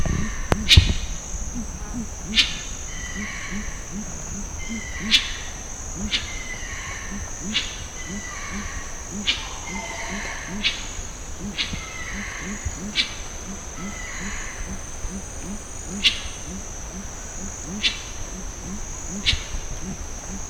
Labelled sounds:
Grey-winged Trumpeter (Psophia crepitans)
- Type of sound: call
- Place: Silves, Amazonas, Brazil
- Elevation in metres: 40
- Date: 2016-07-03 07:00